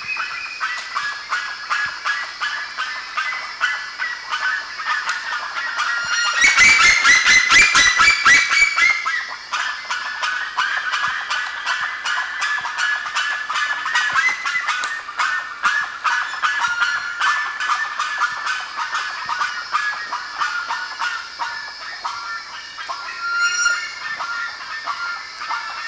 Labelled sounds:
Cauca Guan (Penelope perspicax)
- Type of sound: alarm call